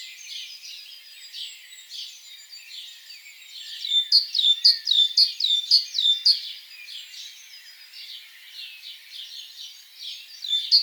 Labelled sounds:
Great Tit (Parus major)
- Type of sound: song